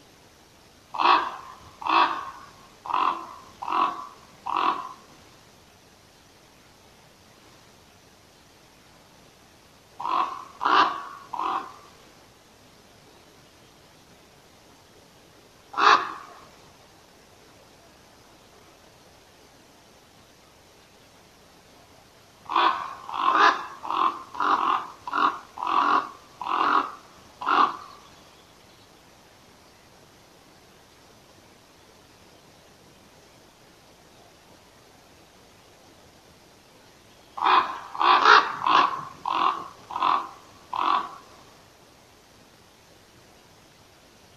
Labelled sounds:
Northern Raven (Corvus corax)
- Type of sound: call